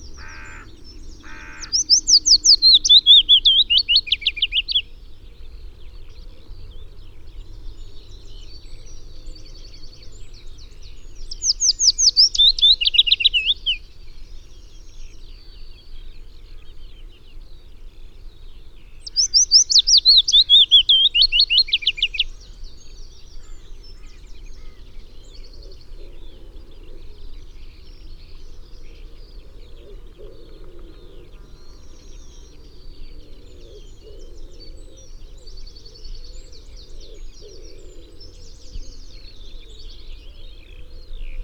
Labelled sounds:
Willow Warbler (Phylloscopus trochilus)
- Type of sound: song